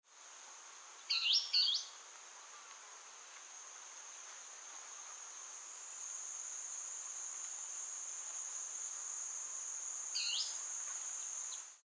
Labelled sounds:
African Shrike-flycatcher (Megabyas flammulatus)
- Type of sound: call
- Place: Sempaya, Semuliki National Park, Bundibugyo, Western Region, Uganda
- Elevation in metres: 700
- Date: 2015-03-08 11:29